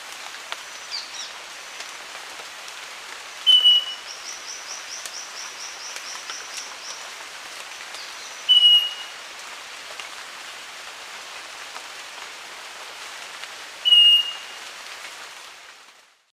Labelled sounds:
Southern Nightingale-Wren (Microcerculus marginatus)
- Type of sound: song